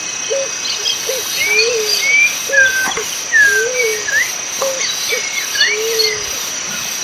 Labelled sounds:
Orange-backed Troupial (Icterus croconotus)
- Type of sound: song
- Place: Piscicultura - Goiânia, Goiânia, Goiás, Brazil
- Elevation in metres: 700
- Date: 2019-11-06 16:49